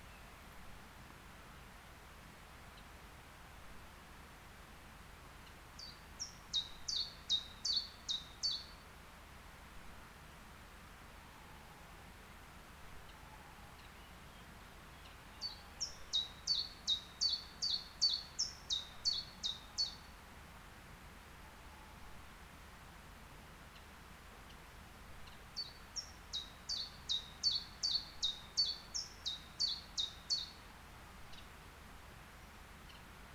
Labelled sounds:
Common Chiffchaff (Phylloscopus collybita)